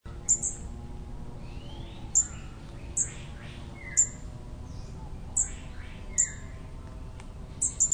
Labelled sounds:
Scarlet-backed Flowerpecker (Dicaeum cruentatum)
- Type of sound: call
- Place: Sri Nakhon Khuean Khan Park, Tambon Bang Kachao, Amphoe Phra Pradaeng, Chang Wat Samut Prakan, Thailand
- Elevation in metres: 0
- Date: 2018-11-13 11:30